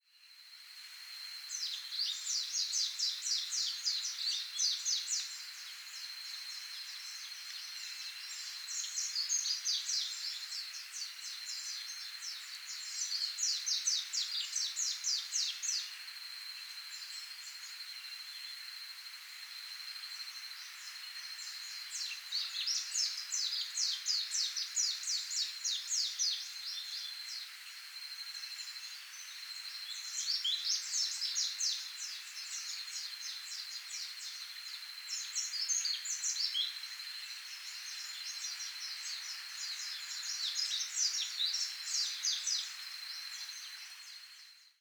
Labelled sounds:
Lowland White-eye (Zosterops meyeni)
- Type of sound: song
- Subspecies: batanis
- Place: Lanyu, Taitung County, Taiwan Province, Taiwan
- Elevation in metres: 60
- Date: 2017-03-03 14:30